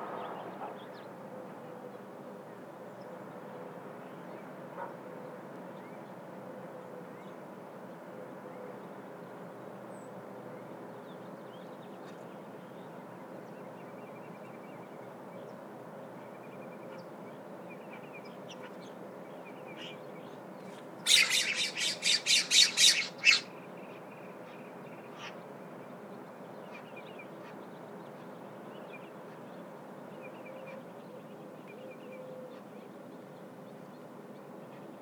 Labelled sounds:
California Scrub Jay (Aphelocoma californica)
- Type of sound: call